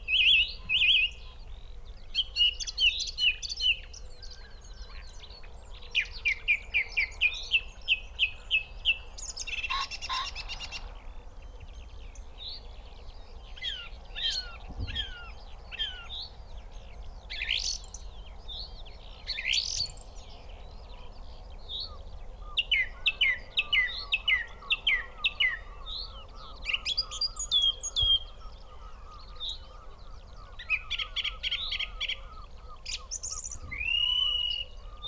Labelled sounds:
Song Thrush (Turdus philomelos)
- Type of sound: song